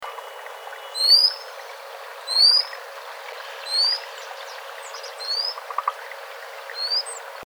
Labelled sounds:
White-capped Redstart (Phoenicurus leucocephalus)
- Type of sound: call
- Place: nr Maerkang, Sichuan, China
- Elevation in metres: 2500
- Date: 2012-05-30 15:00